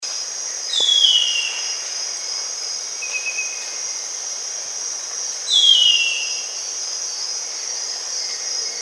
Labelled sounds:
Black-faced Hawk (Leucopternis melanops)
- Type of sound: call
- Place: Shiripuno Amazon Lodge, Huaorani reserve, border of Orellana and Pastaza, Ecuador
- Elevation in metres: 220
- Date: 2007-05-12 07:20